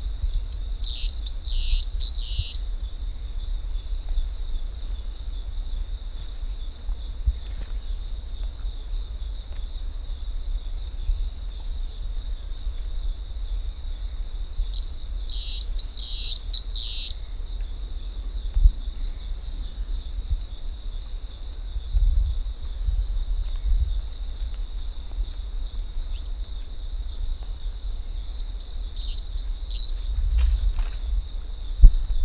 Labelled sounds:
Scaled Antbird (Drymophila squamata)